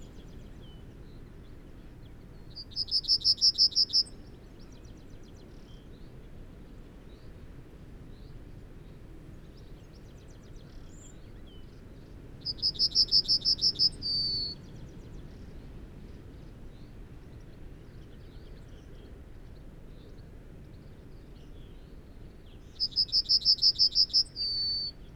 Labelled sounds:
Yellowhammer (Emberiza citrinella)
- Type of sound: song
- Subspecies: citrinella
- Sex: male
- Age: adult
- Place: Ryedale District (near West Lutton), North Yorkshire, England, United Kingdom
- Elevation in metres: 110
- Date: 2022-04-22 06:21